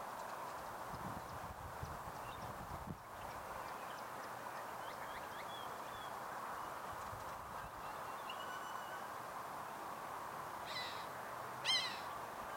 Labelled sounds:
Cooper's Hawk (Accipiter cooperii)
- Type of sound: call